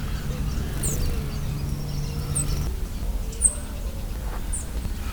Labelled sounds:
Blue Dacnis (Dacnis cayana)
- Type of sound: call, flight call
- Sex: female, male
- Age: adult
- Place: Sede campestre da ADUFG, Hidrolândia, Goiás, Brazil
- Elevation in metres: 750
- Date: 2023-06-24 7:32
- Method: in the hand